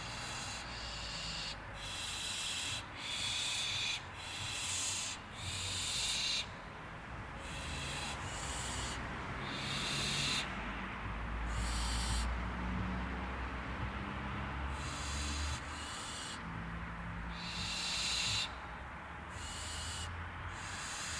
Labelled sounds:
Western Barn Owl (Tyto alba)